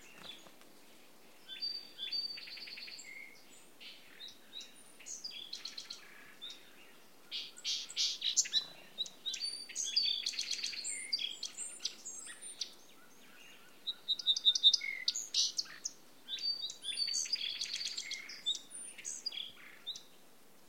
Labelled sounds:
Song Sparrow (Melospiza melodia)